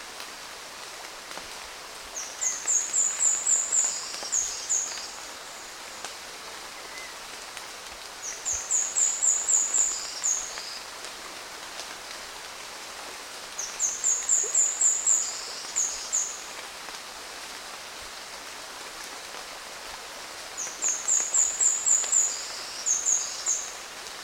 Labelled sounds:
Speckled Spinetail (Cranioleuca gutturata)
- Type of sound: song